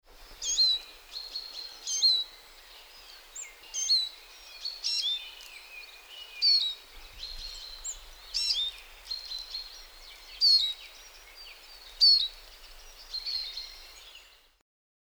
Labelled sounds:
Eurasian Siskin (Spinus spinus)
- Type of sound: call
- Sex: male
- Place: Gmina Lipowiec Kościelny, mławski, mazowieckie, Poland
- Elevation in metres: 160
- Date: 2017-03-28 09:00